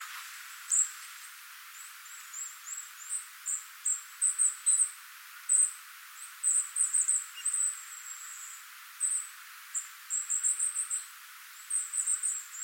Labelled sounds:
Common Firecrest (Regulus ignicapilla)
- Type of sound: call
- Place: Gotha (near Kurort Brotterode), Thüringen, Germany
- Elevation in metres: 900
- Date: 2016-04-19 12:00